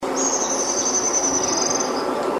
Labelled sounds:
Tropical Kingbird (Tyrannus melancholicus)
- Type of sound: song
- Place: Mata das Cobras, Us. trapiche, Sirinhaém, Pernambuco, Brazil
- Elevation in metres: 20
- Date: 2006-11-25 05:10